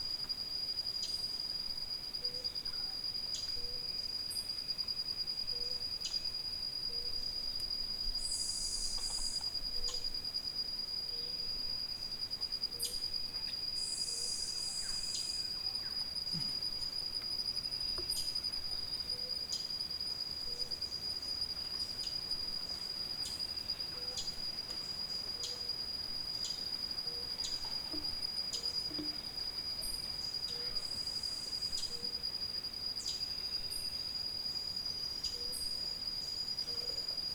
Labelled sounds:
Orange-billed Sparrow (Arremon aurantiirostris)
- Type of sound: alarm call, call
- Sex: male
- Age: adult
- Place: Guaduas, Cundinamarca, Colombia
- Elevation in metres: 1400
- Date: 2017-02-13 08:30
- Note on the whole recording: Same male as XC552123 delivering the alarm call, but in this case there is another male making the typical call of the species